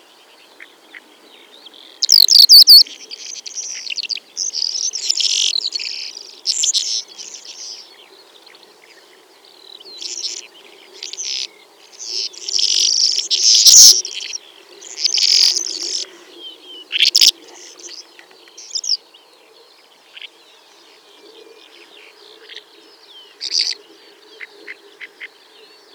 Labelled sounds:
Calandra Lark (Melanocorypha calandra)